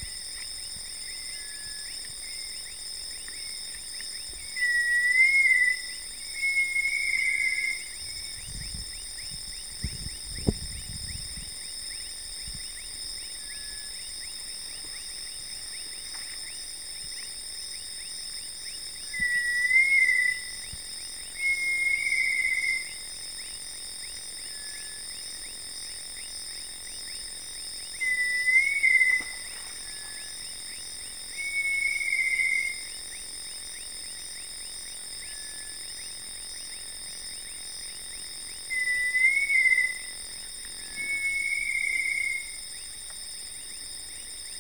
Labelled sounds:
Little Tinamou (Crypturellus soui)
- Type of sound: song